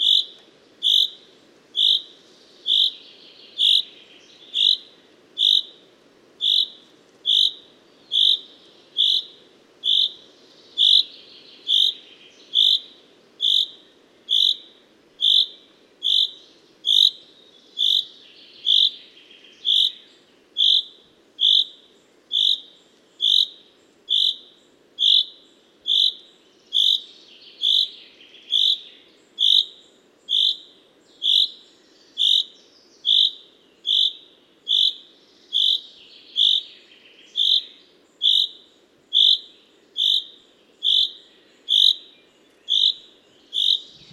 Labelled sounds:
Common Chaffinch (Fringilla coelebs)